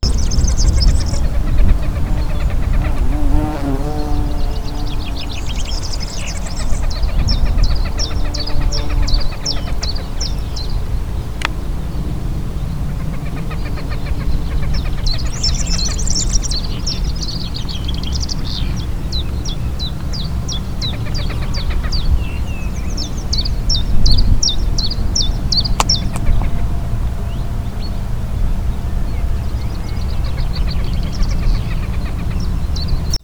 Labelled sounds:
Hen Harrier (Circus cyaneus)
- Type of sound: flight call
- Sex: male
- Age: adult
- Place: Arrondissement de Morlaix (near Lannéanou), Finistere, Brittany, France
- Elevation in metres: 220
- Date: 2023-04-04 11:00
- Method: in the hand